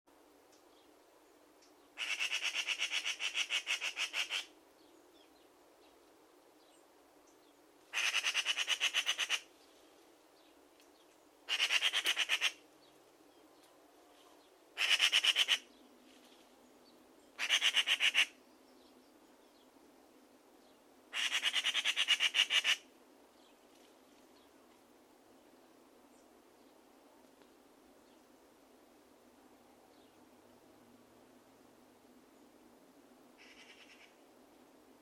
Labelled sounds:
Eurasian Magpie (Pica pica)
- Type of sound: call
- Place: parque del alamillo, sevilla, andalucía, Spain
- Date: 2015-11-22
- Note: En el parque del alamillo se ha utilizado vegetación casi exclusivamente autóptona y además hay abundantes macizos de matorral a diferencia de otros parques. También se han hecho dos lagunas aprovechando el cercano curso del río Guadalquivir. Por estos motivos y por su cercanía fluvial este parque cuenta con una fauna muy diversa